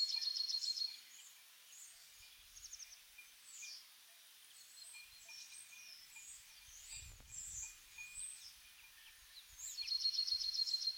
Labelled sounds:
Cirl Bunting (Emberiza cirlus)
- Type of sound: song